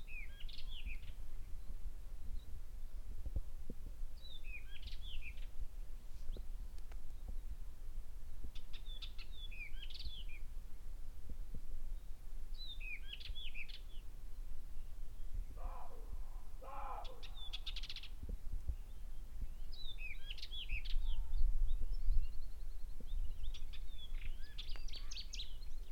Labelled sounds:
Little Rock Thrush (Monticola rufocinereus)
- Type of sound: song